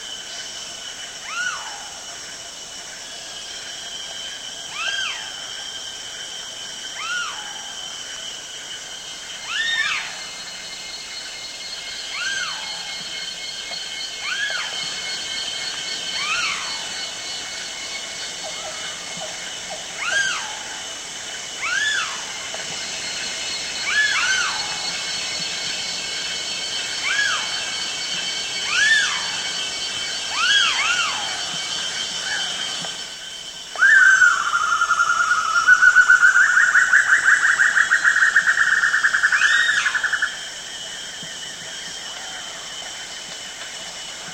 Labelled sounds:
Banded Broadbill (Eurylaimus javanicus)
- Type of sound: song